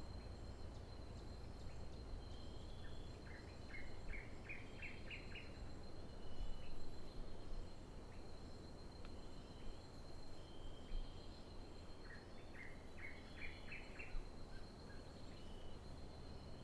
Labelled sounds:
Black Antbird (Cercomacroides serva)
- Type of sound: song